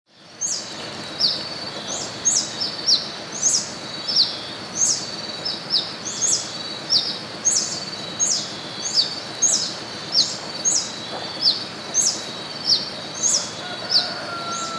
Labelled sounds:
Yellow-throated Bush Tanager (Chlorospingus flavigularis)
- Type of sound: dawn song
- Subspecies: flavigularis
- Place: Napo: km 3 Narupa-Loreto road, Ecuador
- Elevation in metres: 1250
- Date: 1996-08-28 05:55